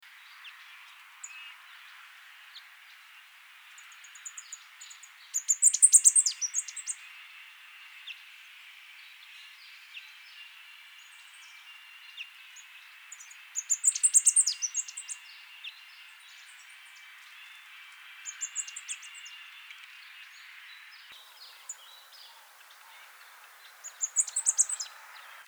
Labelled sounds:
Cinnamon-tailed Sparrow (Peucaea sumichrasti)
- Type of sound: song
- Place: Oaxaca: West of Tehuantepec, Mexico
- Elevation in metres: 110
- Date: 2015-03-24 06:50